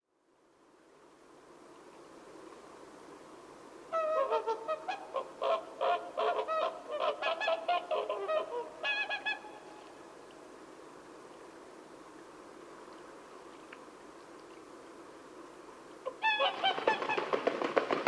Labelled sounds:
Whooper Swan (Cygnus cygnus)
- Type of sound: call, flight call
- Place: Robertsfors Ö, Robertsfors Municipality, Västerbottens län, Sweden
- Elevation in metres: 0
- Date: 2021-09-30 00:30